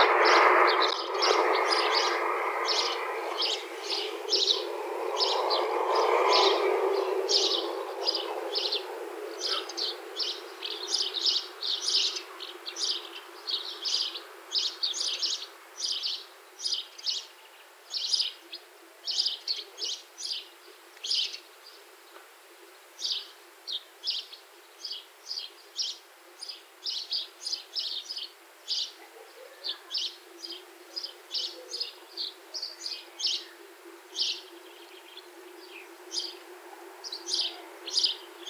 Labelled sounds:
House Sparrow (Passer domesticus)